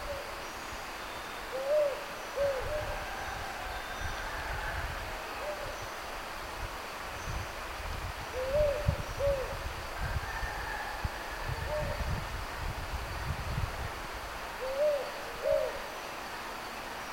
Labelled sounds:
Mindanao Hawk-Owl (Ninox spilocephala)
- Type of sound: song